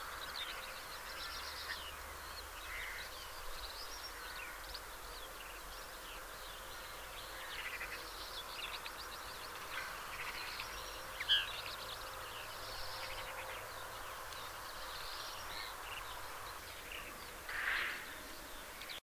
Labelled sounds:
Common Linnet (Linaria cannabina)
- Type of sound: call